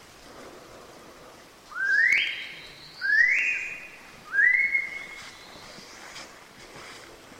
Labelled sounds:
Long-tailed Paradigalla (Paradigalla carunculata)
- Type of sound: call
- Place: Arfak Mountain Trek, near Mokwan Village, Irian Jaya Barat, Papua, Indonesia
- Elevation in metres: 1800
- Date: 2015-06-22 07:30